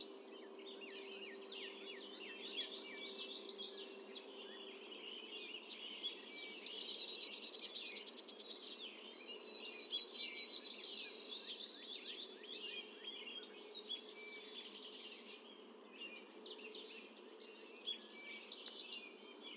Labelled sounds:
Prairie Warbler (Setophaga discolor)
- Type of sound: song